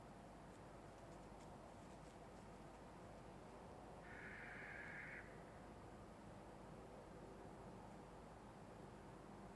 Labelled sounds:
Western Barn Owl (Tyto alba)
- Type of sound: nocturnal flight call
- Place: Oldenburg, Niedersachsen, Germany
- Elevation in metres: 10
- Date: 2020-04-26 23:15